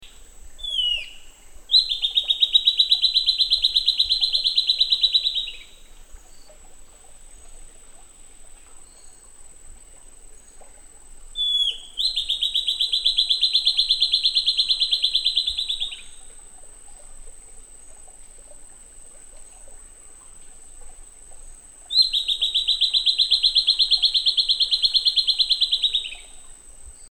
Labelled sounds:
Silvered Antbird (Sclateria naevia)
- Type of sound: call, song
- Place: Rebio do Gurupi, Brazil
- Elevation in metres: 80
- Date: 2018-06-23 09:30